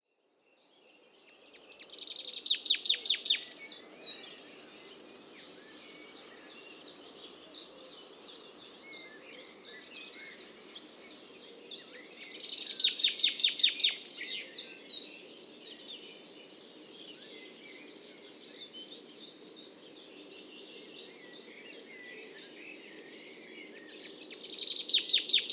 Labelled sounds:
Common Chaffinch (Fringilla coelebs)
- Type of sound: song
- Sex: male
- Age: adult
- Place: Arrondissement de Rennes (near Paimpont), Ille-et-Vilaine, Bretagne, bosquet de la Roncière, France
- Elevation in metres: 170
- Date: 2023-05-21 06:53
- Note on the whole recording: This little wood was razed in November 2023 to increase corn production. This recording concerns the sounds of the last population of these protected species, sacrificed to intensive agriculture without any reaction from French institutions. Ce boisement a été rasé en novembre 2023 pour augmenté une production de maïs. Cet enregistrement concerne les sons de la dernière population de ces espèces protégées, sacrifiées à l'agriculture intensive sans aucune réaction des institutions françaises